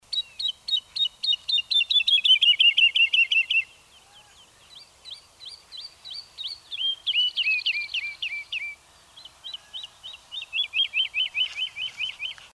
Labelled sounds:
Woodlark (Lullula arborea)
- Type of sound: song
- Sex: male
- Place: Arrondissement de Clermont-Ferrand (near La Roche-Blanche), Puy-de-Dôme, Auvergne-Rhône-Alpes, France
- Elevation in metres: 700
- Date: 2020-02-20 11:00